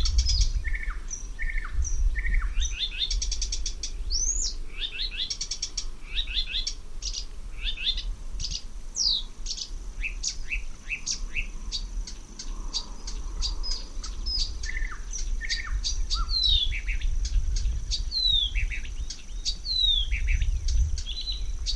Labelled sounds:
Blyth's Reed Warbler (Acrocephalus dumetorum)
- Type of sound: song